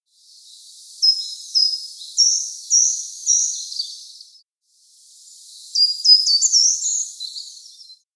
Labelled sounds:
Short-toed Treecreeper (Certhia brachydactyla)
- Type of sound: song
- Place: Riesewohld, Dithmarschen, Schleswig-Holstein, Germany
- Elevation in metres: 23
- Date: 2007-05-15